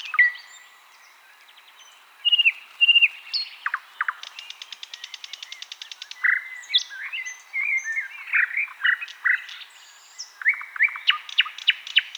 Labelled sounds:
Thrush Nightingale (Luscinia luscinia)
- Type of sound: song
- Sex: male
- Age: adult
- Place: Teerofenbrücke, Nationalpark Unteres Odertal (near Schwedt), Brandenburg, Germany
- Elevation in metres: 0
- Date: 2019-05-25 22:37
- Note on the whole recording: sings louder, slower and with a somewhat deeper frequency than Luscinia megarhynchos, which I have also heard in another area of this region. The basic structure of the verses is interesting: 1) whistling elements at the beginning - raspy (e.g. 00:02), melodic (e.g.00:13.7), glissando (04:42.8). 2) high, often hoarse (00:03, 00:15.6) or chirping elements (06:40). 3) sound leap to one or more deep gurgling (glucksende) or sobbing (schluchzende) elements 00:03.6, 00:16.8) 4) toneless chafing (wetzend) or buzzing (schnarrende) phrases (00:04, 00:18). 5) at the end of many verses a particularly colored full sound of a double element (right at the beginning, 00:19.7, 00:27.3 etc.), which reminds me of tropical songbirds. No stretched increasing crescendo phrases as in the songs of Common Nightingale. Of course, verse types are modified again and again, sometimes even extended (e.g. 06:39)